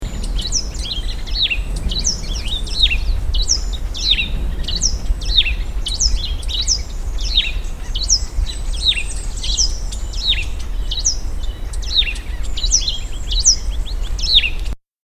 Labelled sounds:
Hutton's Vireo (Vireo huttoni)
- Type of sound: song
- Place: COntadero, Mexico City, Mexico
- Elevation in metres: 2700
- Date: 2010-06-11